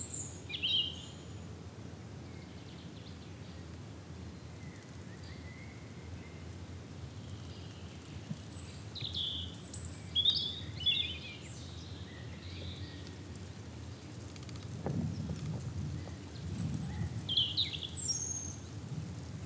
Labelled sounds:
European Robin (Erithacus rubecula)
- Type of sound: song